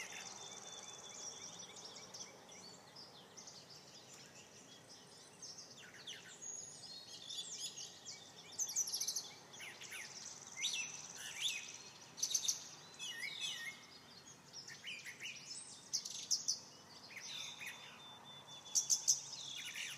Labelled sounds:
Brown Thrasher (Toxostoma rufum)
- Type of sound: song